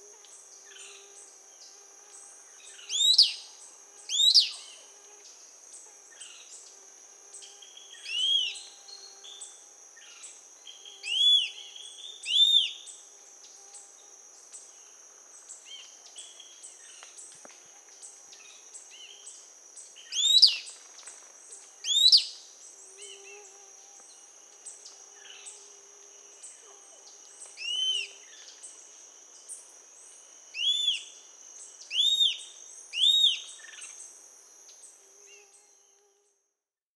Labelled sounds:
Zimmer's Flatbill (Tolmomyias assimilis)
- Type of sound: call